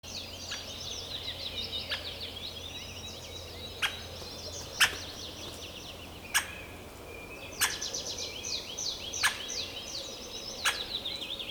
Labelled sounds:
White-backed Woodpecker (Dendrocopos leucotos)
- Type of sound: call
- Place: Laishevskiy rayon, Respublika Tatarstan, Russian Federation
- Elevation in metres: 130
- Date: 2016-05-02 05:30